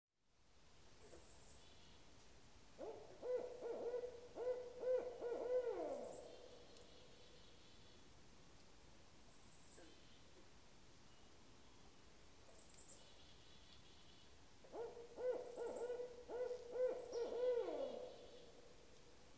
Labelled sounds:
Barred Owl (Strix varia)
- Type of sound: song
- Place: Sand Pond National Wildlife Area, Nova Scotia, Canada
- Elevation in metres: 25
- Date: 2021-07-13 21:28